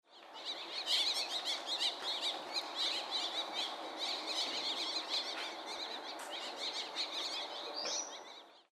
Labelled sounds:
White-breasted Woodswallow (Artamus leucorynchus)
- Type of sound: call
- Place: Port Douglas, Queensland, Australia
- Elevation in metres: 10
- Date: 2015-08-17 06:00